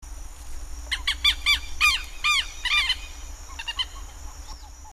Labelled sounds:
Southern Lapwing (Vanellus chilensis)
- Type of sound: song
- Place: Itacorubi, Florianópolis, Santa Catarina, Brazil
- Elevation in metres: 30
- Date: 2010-03-11